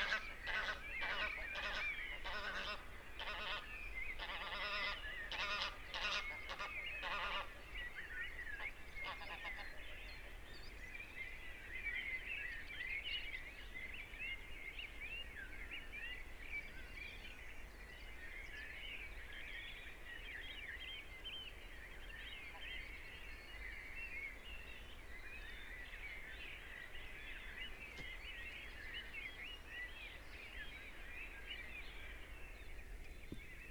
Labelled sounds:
Greylag Goose (Anser anser)
- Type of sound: call